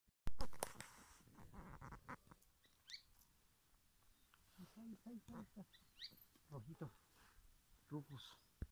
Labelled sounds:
Azara's Spinetail (Synallaxis azarae)
- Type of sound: call
- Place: Cascada la Honda, Boyacá, Colombia
- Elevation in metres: 2400
- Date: 2018-05-05 07:30